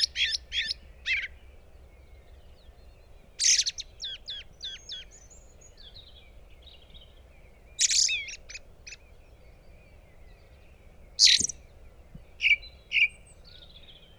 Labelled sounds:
Ring Ouzel (Turdus torquatus)
- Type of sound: song